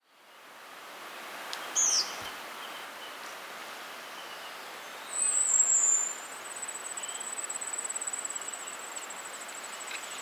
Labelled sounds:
Yellow-breasted Warbler (Phylloscopus montis)
- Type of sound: call, song
- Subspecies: montis
- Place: Mount Kinabalu power station, Sabah, Borneo, Malaysia
- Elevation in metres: 1900
- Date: 2017-12-29 07:25
- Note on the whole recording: The descending buzz call (also see XC177364) is not described in HBW